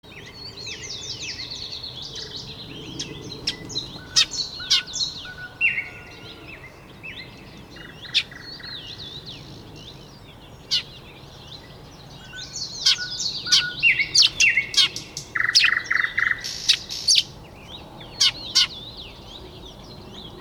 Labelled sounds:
Eurasian Tree Sparrow (Passer montanus)
- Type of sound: call
- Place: Cheboksary, Gorod Cheboksary, Chuvashia, Russian Federation
- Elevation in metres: 150
- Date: 2020-05-18 03:00